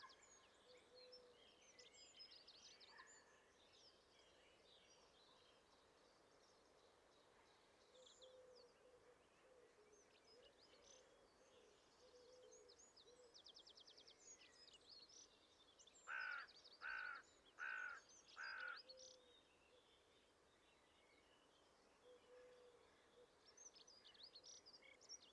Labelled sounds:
Song Thrush (Turdus philomelos)